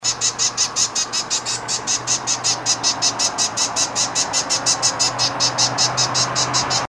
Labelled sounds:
White-eyed Vireo (Vireo griseus)
- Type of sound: alarm call
- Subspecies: griseus
- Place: Black Oak Ridge Trail, Oak Ridge, Tennessee, United States
- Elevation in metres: 150
- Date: 2012-06-10